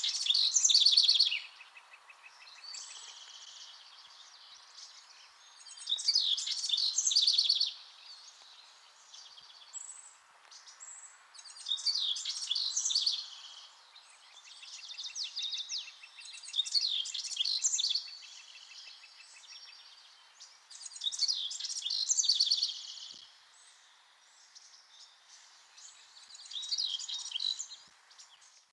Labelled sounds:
House Wren (Troglodytes aedon)
- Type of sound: song